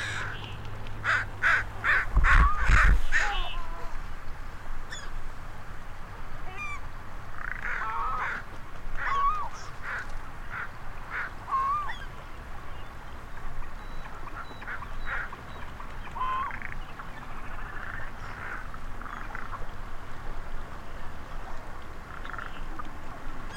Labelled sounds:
American Crow (Corvus brachyrhynchos)
- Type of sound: call